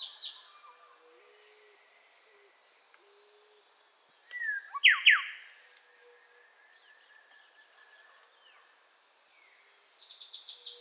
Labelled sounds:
Black-throated Antbird (Myrmophylax atrothorax)